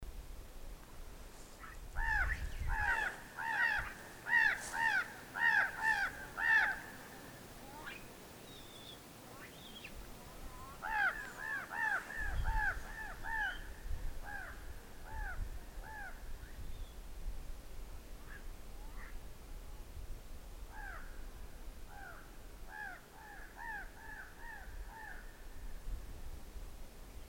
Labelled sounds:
Fan-tailed Raven (Corvus rhipidurus)
- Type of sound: call
- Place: Tanomah, Aseer Province, Saudi Arabia
- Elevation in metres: 2300
- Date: 2014-01-24 07:00
- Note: Pair flying overhead